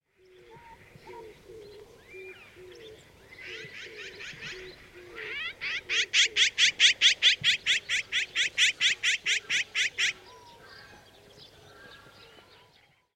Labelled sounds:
Azure-winged Magpie (Cyanopica cyanus)
- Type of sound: call
- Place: Muraviovka Park, Russian Federation
- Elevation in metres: 120
- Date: 2016-05-03 06:13